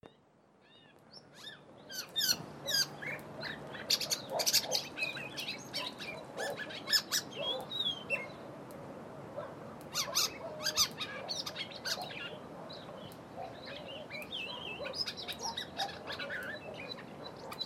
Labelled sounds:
Icterine Warbler (Hippolais icterina)
- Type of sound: song
- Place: Grahamstown, Western District, Eastern Cape, South Africa
- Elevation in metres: 600
- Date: 2018-12-21 06:00
- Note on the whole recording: Bird seen singing in a small tree in the early morning at sunrise in mid summer